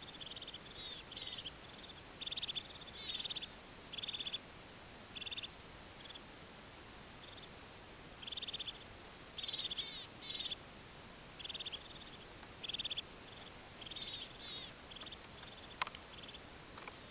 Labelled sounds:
Willow Tit (Poecile montanus)
- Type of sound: call